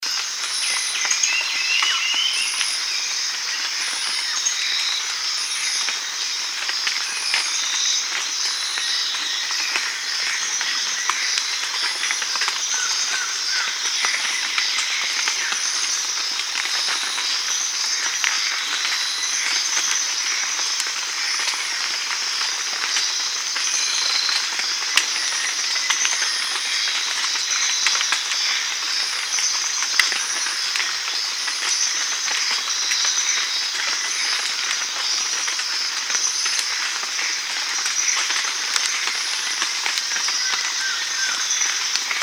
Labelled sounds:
Olivaceous Flatbill (Rhynchocyclus olivaceus)
- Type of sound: song
- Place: Reserva Extrativista Alto Juruá. Foz do Tejo, Brazil
- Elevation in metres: 220
- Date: 1999-09-28 06:00